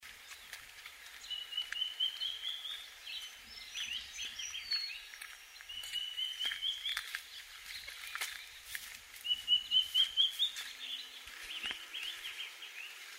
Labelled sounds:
Square-tailed Drongo-Cuckoo (Surniculus lugubris)
- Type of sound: call
- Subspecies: lugubris
- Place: En route Bomdila, India
- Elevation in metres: 1700
- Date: 2017-04-25 11:30